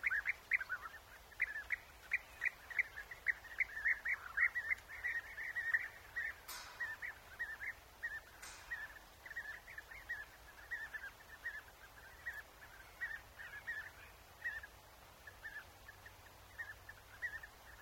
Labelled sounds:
European Bee-eater (Merops apiaster)